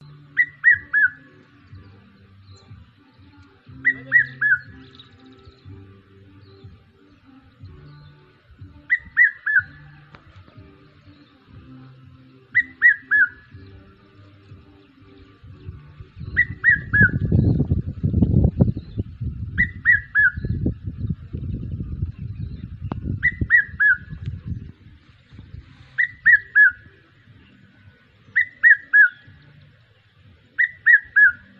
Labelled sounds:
Red-chested Cuckoo (Cuculus solitarius)
- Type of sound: song
- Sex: male
- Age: adult
- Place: Mandegee farm, oloitoktok, Kenya
- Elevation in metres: 1500
- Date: 2021-12-19 10:34
- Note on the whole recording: on a low branch near the road